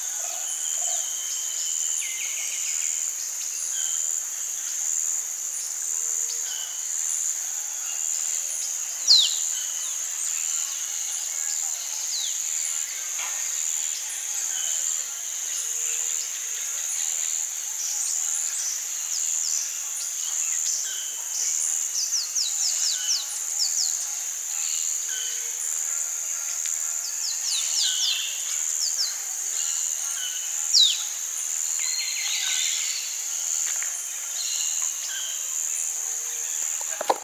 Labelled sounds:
Hooded Tanager (Nemosia pileata)
- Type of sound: song
- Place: Isla Islandia, Loreto, Peru
- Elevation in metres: 80
- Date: 2013-07-31 09:00
- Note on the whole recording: Natural song from a distant male about 10m up in dead branch of Cecropia by edge of village on old river island